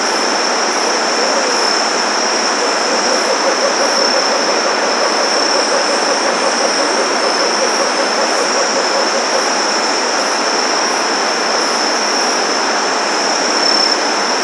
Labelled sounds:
African Wood Owl (Strix woodfordii)
- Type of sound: call
- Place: Mafuta_camp_site_forest_edge_near_Mafuta_village_South_Ukingu_(aka_Nguru)_Tanzania, Tanzania
- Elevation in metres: 603
- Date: 2021-08-15 19:23